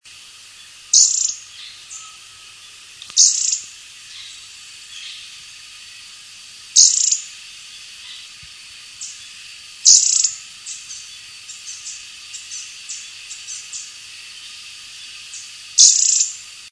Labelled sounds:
Cinnamon Flycatcher (Pyrrhomyias cinnamomeus)
- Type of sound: call
- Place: Parque Nacional Henri Pittier, Aragua, Venezuela
- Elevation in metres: 1800
- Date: 2004-02-28 07:00
- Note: Calls of one individual of a pair. Near the main building